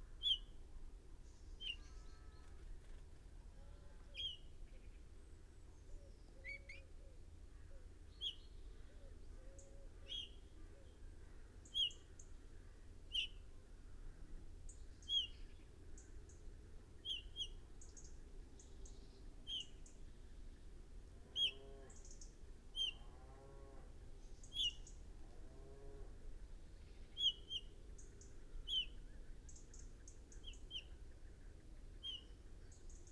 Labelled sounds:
Eurasian Bullfinch (Pyrrhula pyrrhula)
- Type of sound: call